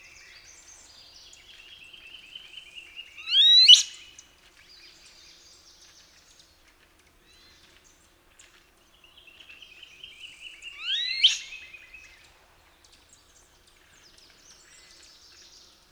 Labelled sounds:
Strong-billed Woodcreeper (Xiphocolaptes promeropirhynchus)